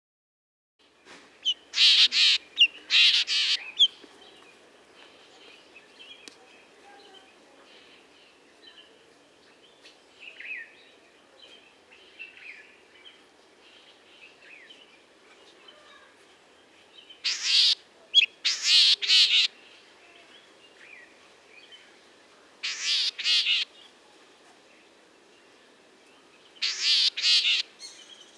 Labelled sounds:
Southern Fiscal (Lanius collaris)
- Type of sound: call, song
- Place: Chisipite, Harare, Zimbabwe
- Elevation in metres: 1500
- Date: 1995-04-17 06:00